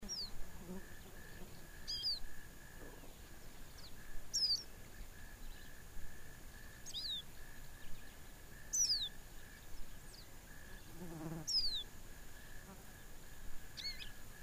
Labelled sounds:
Pearly-bellied Seedeater (Sporophila pileata)
- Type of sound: song
- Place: Estancia El Transito, Concepcion, Corrientes, Argentina
- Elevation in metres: 50
- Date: 2011-12-15